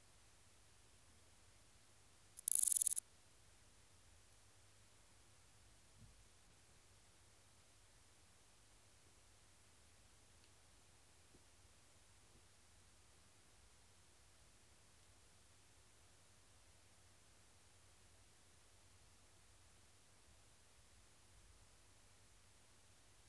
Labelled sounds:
Woodland Grasshopper (Omocestus rufipes)
- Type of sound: calling song